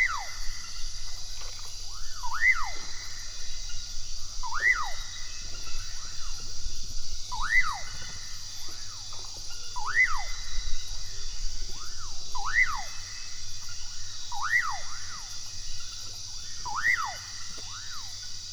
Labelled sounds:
Pauraque (Nyctidromus albicollis)
- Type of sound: song